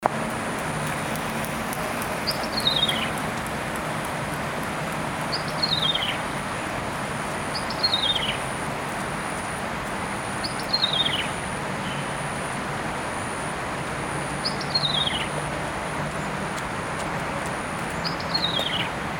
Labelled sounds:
Yellow-bellied Prinia (Prinia flaviventris)
- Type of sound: call
- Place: Bishan Park Connector, Singapore
- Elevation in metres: 0
- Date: 2021-07-09 08:00
- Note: Single Bird, very active